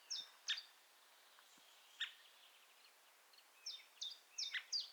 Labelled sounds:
Eurasian Three-toed Woodpecker (Picoides tridactylus)
- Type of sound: call
- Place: Gmina Lutowiska (near Muczne), bieszczadzki, Województwo podkarpackie, Poland
- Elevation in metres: 750
- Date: 2020-05-14 15:15